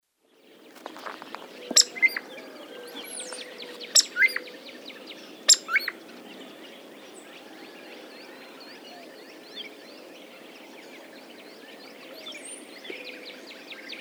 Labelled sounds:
Groove-billed Ani (Crotophaga sulcirostris)
- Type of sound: call, flight call
- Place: Edinburg, Hidalgo, Texas, United States
- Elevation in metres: 20
- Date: 2017-04-28 07:30
- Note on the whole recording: Natural vocalizations from a bird (same as in XC368502) perched about 2m up in S Texas brushland habitat, flying at 1:04